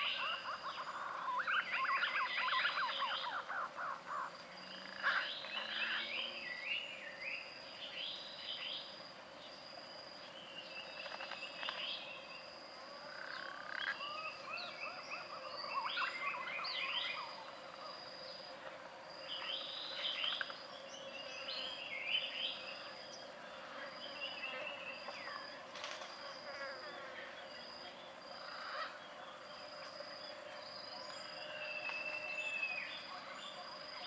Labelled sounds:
Pink-necked Green Pigeon (Treron vernans)